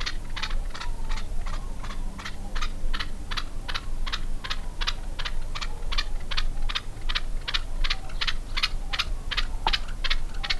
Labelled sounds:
Barbary Partridge (Alectoris barbara)
- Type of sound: song